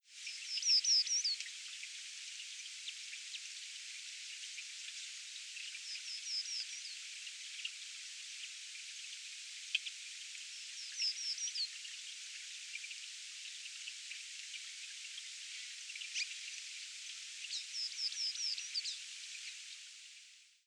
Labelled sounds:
Plumbeous Sierra Finch (Geospizopsis unicolor)
- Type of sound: song
- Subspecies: unicolor
- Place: La Gran Vega del Marmolejo, Cordillera, Región Metropolitana, Chile
- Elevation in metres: 3500
- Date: 2018-02-17 14:30